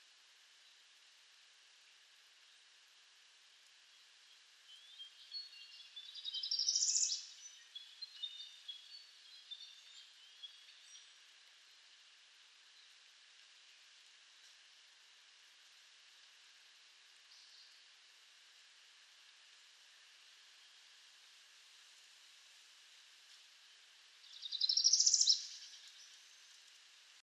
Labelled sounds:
Tropical Parula (Setophaga pitiayumi)
- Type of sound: song